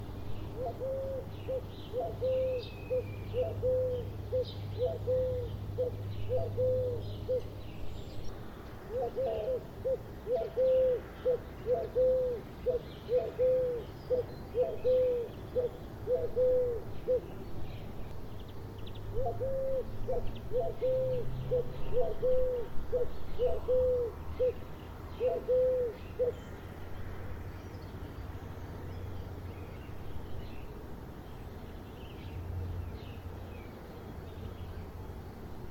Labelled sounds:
Eurasian Collared Dove (Streptopelia decaocto)
- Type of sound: call, song
- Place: Region Hannover (near Uetze), Niedersachsen, Germany
- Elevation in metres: 60
- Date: 2021-03-23 07:50
- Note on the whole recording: Recording not modified. Recorded by Olympus LS-P2